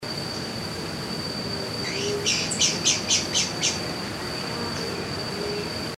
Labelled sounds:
Sclater's Tyrannulet (Phyllomyias sclateri)
- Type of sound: call
- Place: Jujuy: 4 km WNW monolith in PN Calilegua, Argentina
- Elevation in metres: 1500
- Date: 2000-02-07 09:30
- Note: Tape ref. A 200-207